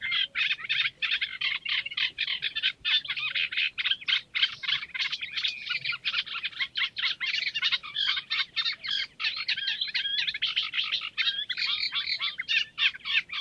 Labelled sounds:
Eurasian Reed Warbler (Acrocephalus scirpaceus)
- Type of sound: song